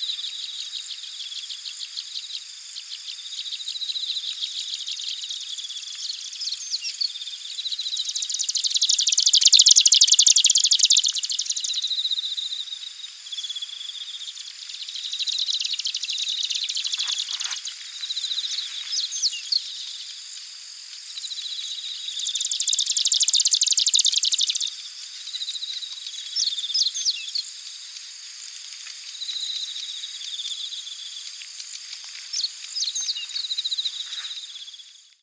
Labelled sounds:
Marsh Grassbird (Helopsaltes pryeri)
- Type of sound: song